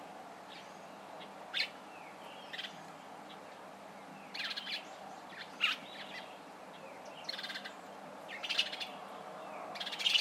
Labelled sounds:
House Sparrow (Passer domesticus)
- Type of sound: alarm call
- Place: Grahamstown, Western District, Eastern Cape, South Africa
- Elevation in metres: 600
- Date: 2018-08-23 07:00
- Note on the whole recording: A small group of sparrows calling in response to a pair of Spotted Eagle-owls flying into roost in the tree they were already roosting in at dawn when it was half dark. Recorded this in a suburban garden near the edge of town in late winter